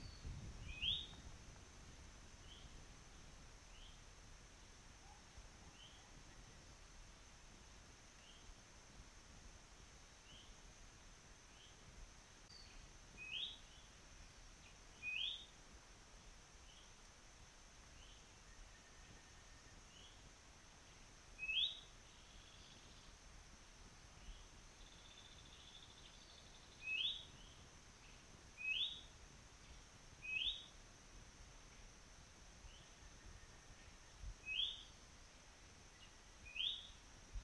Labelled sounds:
Ferruginous Babbler (Pellorneum bicolor)
- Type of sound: song
- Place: SAFE project, Sabah, Borneo, Malaysia
- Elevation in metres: 326
- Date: 2019-08-04 07:30